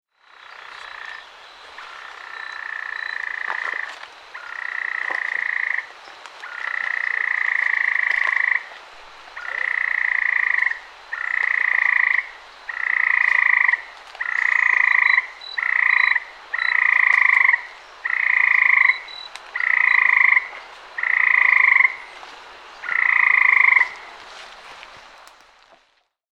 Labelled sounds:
Stiles's Tapaculo (Scytalopus stilesi)
- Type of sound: song
- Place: La Romera near Medellin, Antioquia, Colombia
- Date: 2011-02-05 06:30